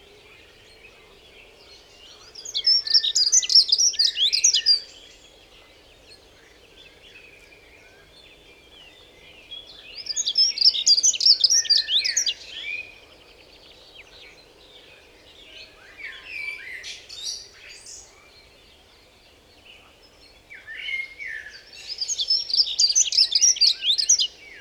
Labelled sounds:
Dunnock (Prunella modularis)
- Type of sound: song